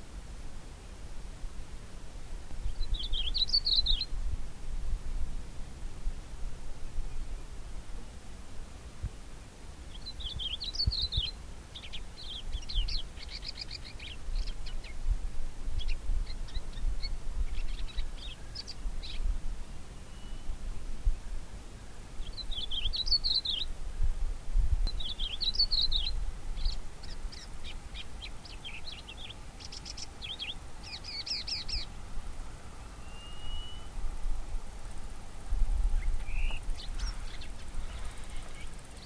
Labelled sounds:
Yellow-bellied Eremomela (Eremomela icteropygialis)
- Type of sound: call